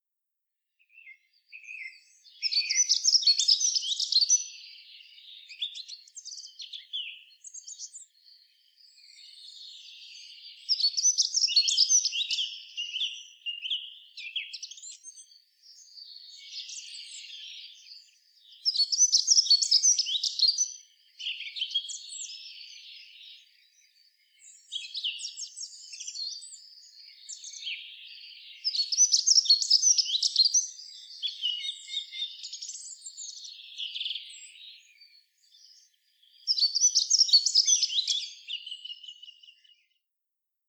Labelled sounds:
Dunnock (Prunella modularis)
- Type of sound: song
- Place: Essen-Werden, Ruhrgebiet, Nordrhein-Westfalen, Germany
- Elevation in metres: 90
- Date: 2016-03-24 14:37